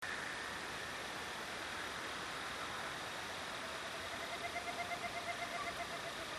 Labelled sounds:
Long-tufted Screech Owl (Megascops sanctaecatarinae)
- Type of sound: song
- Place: Araranguá, Araranguá, Santa Catarina, Brazil
- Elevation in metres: 10
- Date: 2011-09-02 18:45